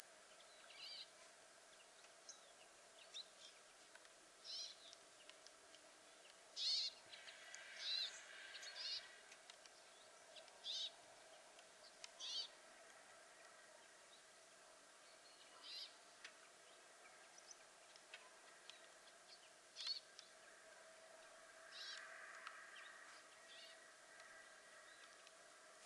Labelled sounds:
Brambling (Fringilla montifringilla)
- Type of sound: flight call
- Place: Kudowa-Zdrój, Powiat kłodzki, Dolnośląskie, Poland
- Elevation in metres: 360
- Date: 2020-10-23 07:55
- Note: flock, automatic record SM4